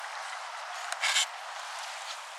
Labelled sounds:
Brown Booby (Sula leucogaster)
- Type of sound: call
- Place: Sao Vicente, Cape Verde
- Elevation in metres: 30
- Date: 2022-04-16 12:00